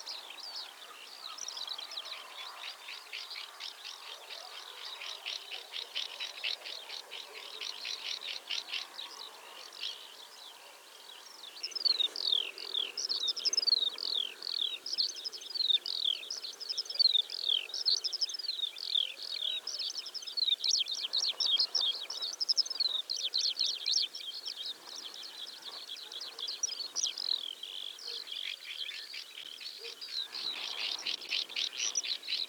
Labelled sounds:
Swinhoe's Snipe (Gallinago megala)